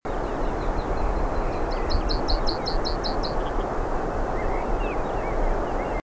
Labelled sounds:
White-capped Bunting (Emberiza stewarti)
- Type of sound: song
- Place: Akzu Canyon, Akzu-Dzhabagly Nature Reserve, Southern kazakhstan Province, Kazakhstan
- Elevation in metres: 1400
- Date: 2008-06-08 15:01